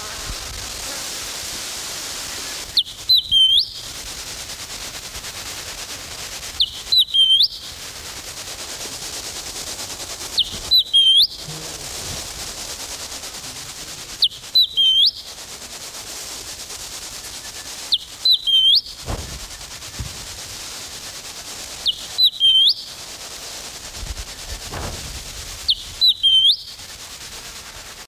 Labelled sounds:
Southern Scrub Robin (Drymodes brunneopygia)
- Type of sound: song